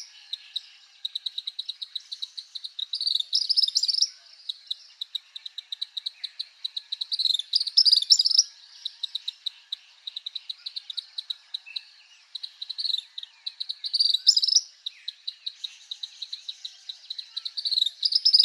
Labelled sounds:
Tropical Kingbird (Tyrannus melancholicus)
- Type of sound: dawn song